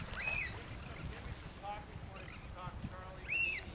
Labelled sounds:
Black Oystercatcher (Haematopus bachmani)
- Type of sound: call, flight call
- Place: Half Moon Bay, San Mateo County, California, United States
- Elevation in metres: 0
- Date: 2016-08-12 08:00